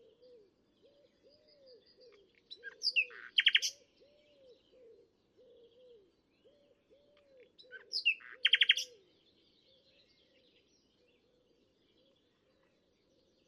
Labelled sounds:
Common Nightingale (Luscinia megarhynchos)
- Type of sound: song